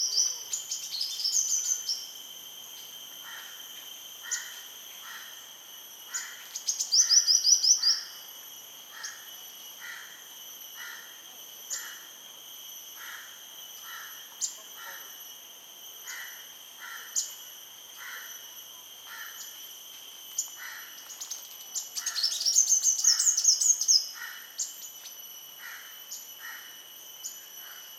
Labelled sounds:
Copper-throated Sunbird (Leptocoma calcostetha)
- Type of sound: song
- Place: Sungei Buloh Wetland Reserve, Singapore
- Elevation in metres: 10
- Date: 2022-12-26 13:00